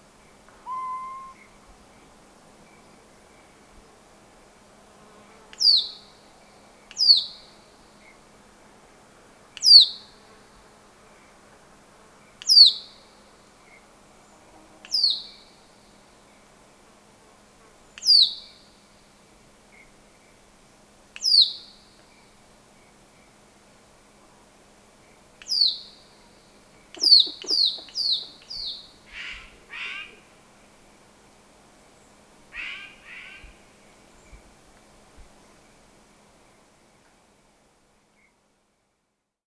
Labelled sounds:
White-collared Jay (Cyanolyca viridicyanus)
- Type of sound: call
- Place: Carpish Tunnel track, Huanuco, Peru
- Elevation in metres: 2700
- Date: 2018-03-15 10:00